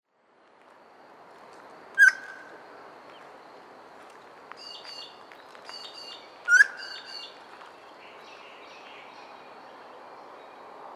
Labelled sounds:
Hornbill Friarbird (Philemon yorki)
- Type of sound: call
- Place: Cairns, Queensland, Australia
- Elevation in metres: 0
- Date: 2015-08-11 06:00